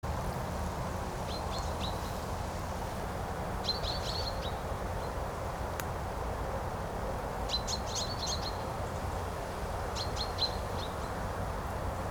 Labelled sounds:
Common Chaffinch (Fringilla coelebs)
- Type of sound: call
- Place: Cheboksary, gorod Cheboksary, Республика Чувашская - Чувашия, Russian Federation
- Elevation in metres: 190
- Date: 2013-10-10 09:30